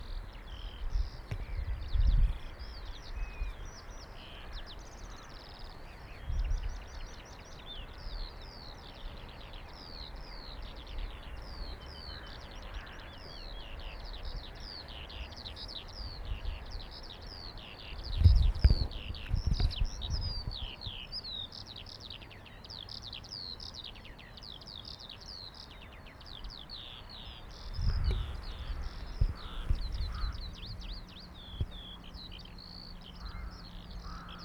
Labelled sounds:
Eurasian Skylark (Alauda arvensis)
- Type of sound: song
- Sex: male
- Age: adult
- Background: Rook (Corvus frugilegus)
- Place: Leszno, Leszno, Wielkopolskie, Poland
- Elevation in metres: 100
- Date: 2020-05-13 09:15
- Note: Farmland close to the suburbs. Recorder Zoom H1. No edit